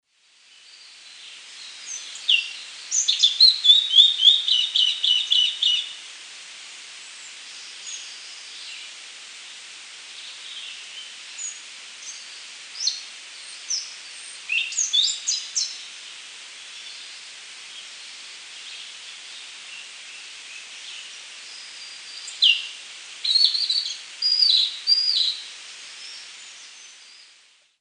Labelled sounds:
Yellow-legged Thrush (Turdus flavipes)
- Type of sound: song
- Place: Estrada da Graciosa, Serra da Graciosa, Marumbi, Parana, Brazil